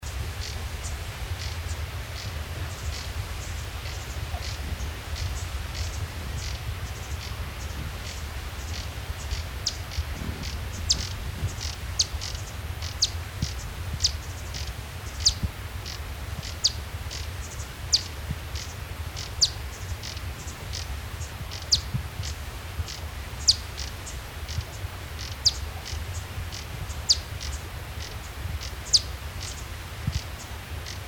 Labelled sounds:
Fawn-breasted Brilliant (Heliodoxa rubinoides)
- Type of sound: song
- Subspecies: cervinigularis
- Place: Zamora-Chinchipe: Cerro Plateado camp 2, Ecuador
- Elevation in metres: 2150
- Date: 2012-08-22 07:25